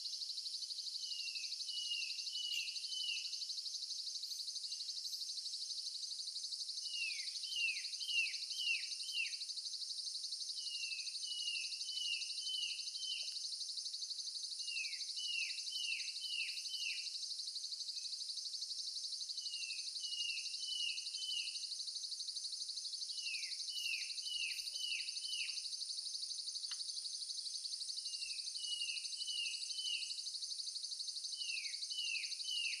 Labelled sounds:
Slate-colored Antbird (Myrmelastes schistaceus)
- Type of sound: song
- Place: Leticia, Amazonas Department, Campamento Quebrada Lorena, Parque Nacional Amacayacu, Colombia
- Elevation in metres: 100
- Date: 2019-11-24 11:30